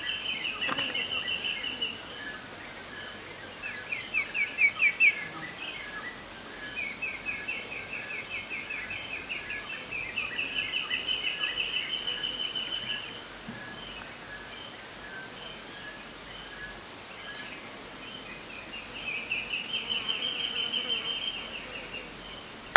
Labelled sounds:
Little Sparrowhawk (Accipiter minullus)
- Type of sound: call